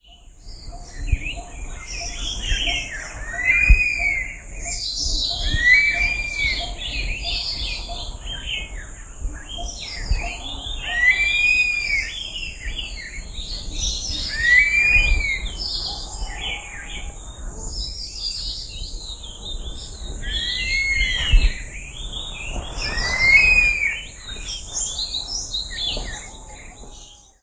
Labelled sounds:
Philippine Serpent Eagle (Spilornis holospilus)
- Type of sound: song
- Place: Tabunan, Cebu, Philippines
- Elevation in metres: 500
- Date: 2014-03-02 09:30